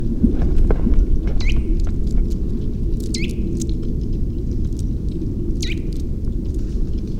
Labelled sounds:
Eurasian Nuthatch (Sitta europaea)
- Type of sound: call
- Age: adult
- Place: Gemeinde Baumgarten (near Baumgarten), Mattersburg District, Burgenland, Austria
- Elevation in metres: 300
- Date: 2023-12-17 11:00
- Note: parabola, no filter